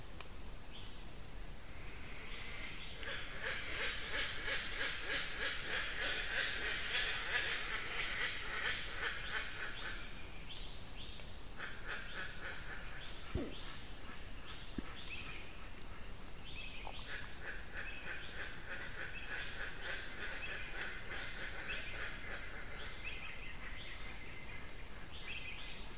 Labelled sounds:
White-thighed Hornbill (Bycanistes albotibialis)
- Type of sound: call
- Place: Lompole, Bandundu, Mai-Ndombe, Congo (Democratic Republic)
- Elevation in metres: 360
- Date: 2023-02-18